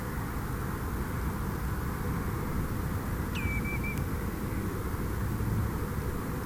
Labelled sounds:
Common Redshank (Tringa totanus)
- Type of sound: flight call, nocturnal flight call
- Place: Chesterton, Cambridge, United Kingdom
- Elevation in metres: 10
- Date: 2018-04-10 21:17